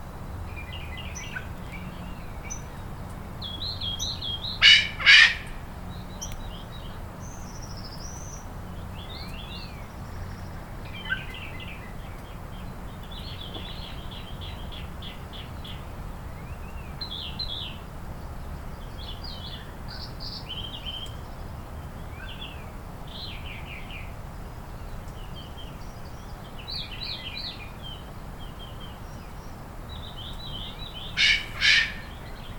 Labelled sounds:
Golden Pheasant (Chrysolophus pictus)
- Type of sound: song
- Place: Bei Mu-Ping area, Wolong-Balang Shan highway, Sichuan, China
- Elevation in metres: 3300
- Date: 2017-05-12 07:30